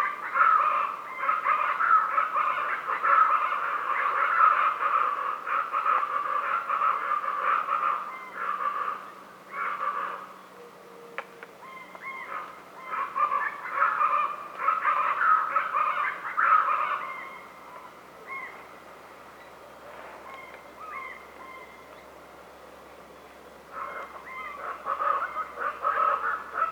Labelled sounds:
Plain Chachalaca (Ortalis vetula)
- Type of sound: song